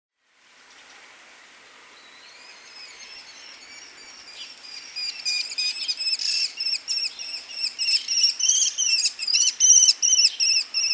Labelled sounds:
American Kestrel (Falco sparverius)
- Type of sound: call
- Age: juvenile
- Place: Salton Sea NWR headquarters, California, United States
- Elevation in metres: -70
- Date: 2020-05-15 11:10
- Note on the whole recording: at beginning of recording juvenile was fed by an adult then continued to call as it held a lizard. perched on palm tree alone after adult left